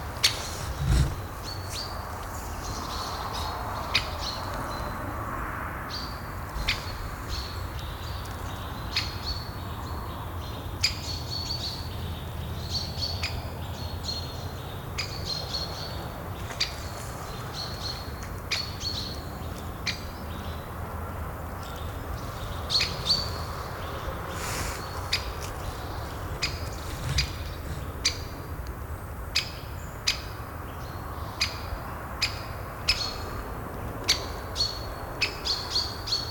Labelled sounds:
Great Spotted Woodpecker (Dendrocopos major)